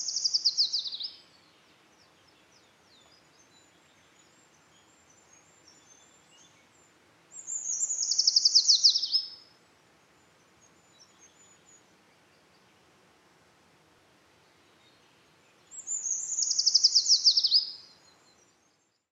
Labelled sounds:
Eurasian Treecreeper (Certhia familiaris)
- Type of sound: song